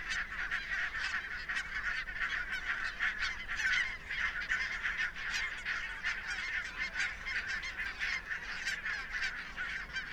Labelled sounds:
Barnacle Goose (Branta leucopsis)